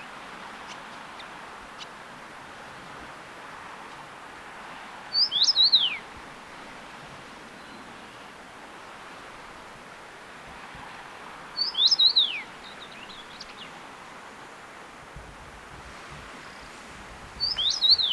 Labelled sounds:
Common Rosefinch (Carpodacus erythrinus)
- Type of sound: song